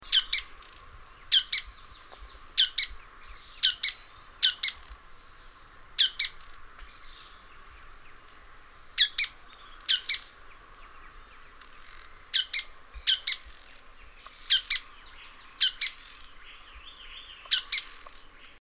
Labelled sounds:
Hoary-throated Spinetail (Synallaxis kollari)
- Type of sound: song
- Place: left bank of Rio Uraricuera, just east of BR-174, Roraima, Brazil
- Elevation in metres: 80
- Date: 2017-01-26 08:00